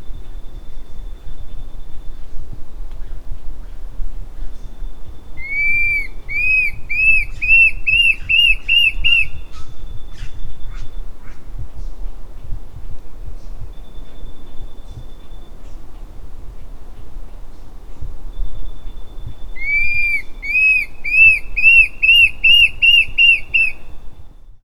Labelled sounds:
Tufted Antshrike (Mackenziaena severa)
- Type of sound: song